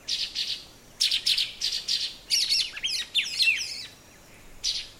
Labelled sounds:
Sultan Tit (Melanochlora sultanea)
- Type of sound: call
- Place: Kaeng Krachan National Park, Ban Krang, KM 15-18, Phetchaburi, Thailand
- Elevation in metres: 320
- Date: 2013-12-11 12:00